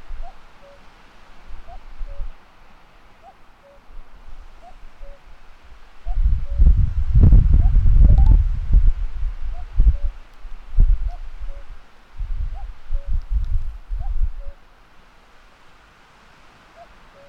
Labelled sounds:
Common Cuckoo (Cuculus canorus)